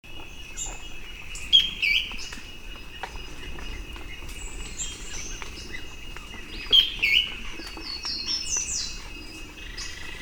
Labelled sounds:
Ferruginous Antbird (Drymophila ferruginea)
- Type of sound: song
- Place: Boa Nova, BA - wet forest, Brazil
- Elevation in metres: 700
- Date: 2002-07-24 06:19